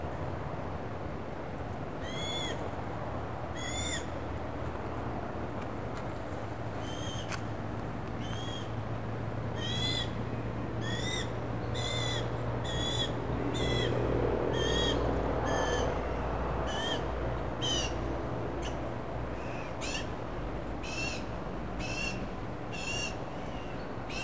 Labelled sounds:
Grey Catbird (Dumetella carolinensis)
- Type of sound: call
- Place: Varadero, Varadero, Matanzas, Cuba
- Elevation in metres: 10
- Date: 2017-01-29 09:00